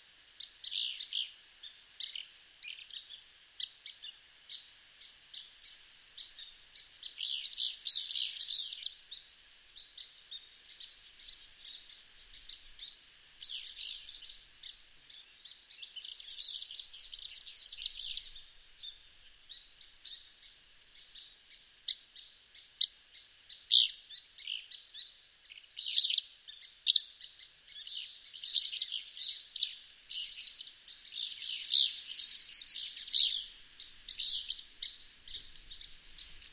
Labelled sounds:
Couch's Kingbird (Tyrannus couchii)
- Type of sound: song